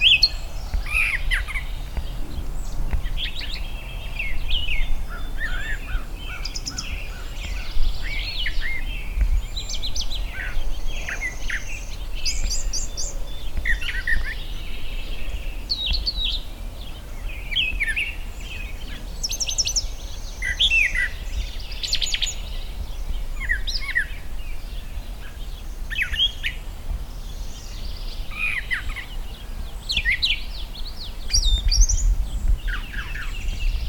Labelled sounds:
Brown Thrasher (Toxostoma rufum)
- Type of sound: song